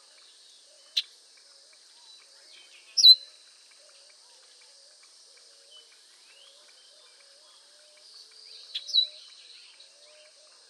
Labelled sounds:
Orchard Oriole (Icterus spurius)